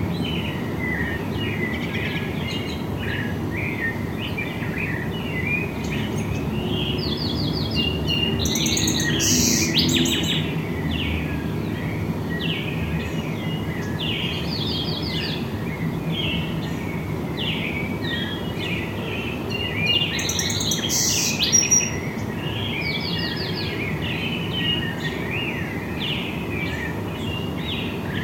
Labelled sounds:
Song Sparrow (Melospiza melodia)
- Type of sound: song